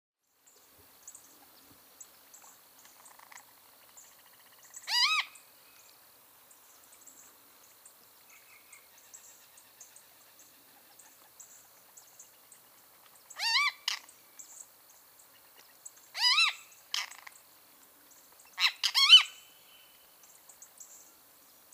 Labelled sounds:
Great Kiskadee (Pitangus sulphuratus)
- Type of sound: call
- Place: Salineno, Starr Co., TX, United States
- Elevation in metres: 60
- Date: 2016-12-22 07:21